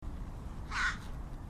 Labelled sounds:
Rook (Corvus frugilegus)
- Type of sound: call
- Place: Neuenheimer Feld, Rhein-Neckar-Kreis (near Heidelberg), Karlsruhe, Baden-Württemberg, Germany
- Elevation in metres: 110
- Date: 2018-12-24 10:34